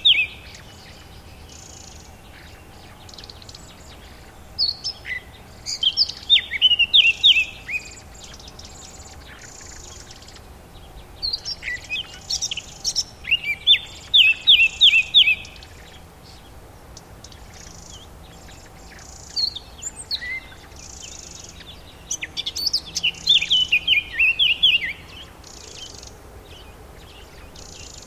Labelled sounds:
Eurasian Blackcap (Sylvia atricapilla)
- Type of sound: song